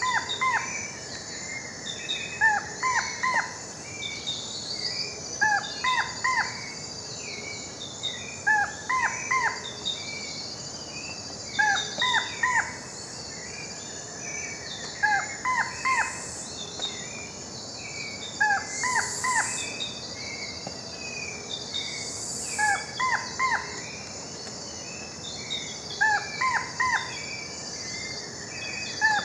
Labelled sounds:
Lined Forest Falcon (Micrastur gilvicollis)
- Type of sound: song